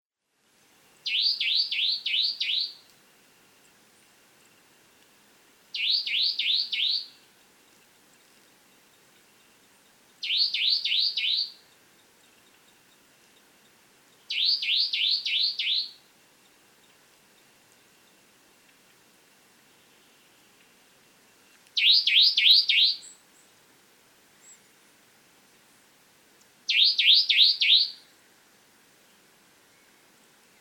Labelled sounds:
Mangrove Vireo (Vireo pallens)
- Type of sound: call
- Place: Tikal, Peten, Guatemala
- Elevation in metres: 200
- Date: 2008-09-26